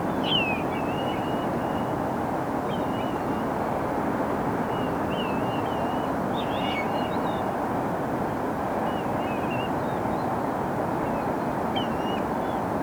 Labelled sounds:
Grey Plover (Pluvialis squatarola)
- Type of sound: call